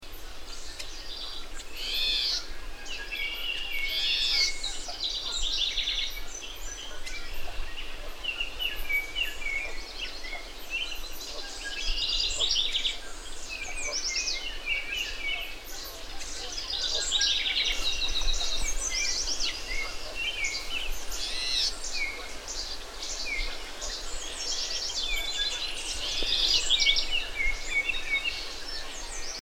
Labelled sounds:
Warbling Vireo (Vireo gilvus)
- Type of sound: call
- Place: 3 km south of Fishing Lake, SK, Canada
- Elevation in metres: 3
- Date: 2013-05-25 05:25